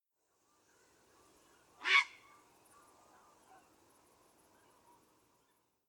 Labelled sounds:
Grey Heron (Ardea cinerea)
- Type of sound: flight call
- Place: Werkendam, Werkendam, Noord-Brabant, Netherlands
- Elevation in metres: 10
- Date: 2017-07-12 20:30
- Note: Overvliegend, 1ex